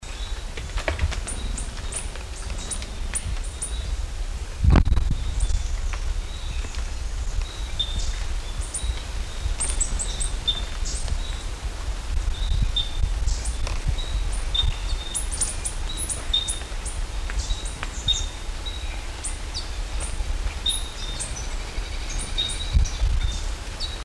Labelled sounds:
Blue-and-black Tanager (Tangara vassorii)
- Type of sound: call
- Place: Filo de Cholo (Finca La Rivera), Roncesvalles, Tolima, Colombia
- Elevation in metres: 2800
- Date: 2000-01-08 09:35